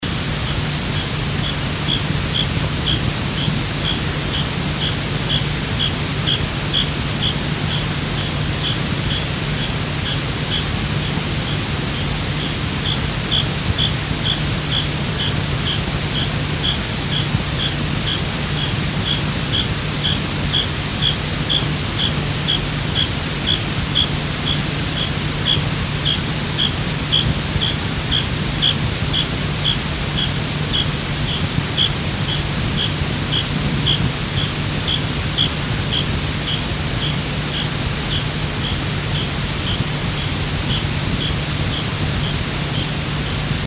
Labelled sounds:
Vilcabamba Tapaculo (Scytalopus urubambae)
- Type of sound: song
- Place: Cusco: Sta Teresa Valley: Río Ucumare: near Totora, Peru
- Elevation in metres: 3700
- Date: 1990-12-28
- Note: Gynoxys, Baccharis and Buddleia vegetation near Polylepis, and in adjacent grassland